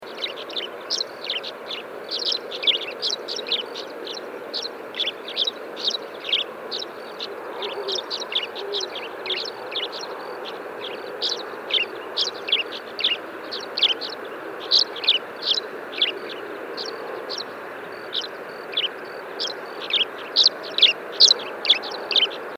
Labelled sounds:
Tree Swallow (Tachycineta bicolor)
- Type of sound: dawn song, song
- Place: Michigan Bar Road, Sacramento County, California, United States
- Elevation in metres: 100
- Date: 2015-04-30 04:52
- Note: Dawn song and calls from Tree Swallows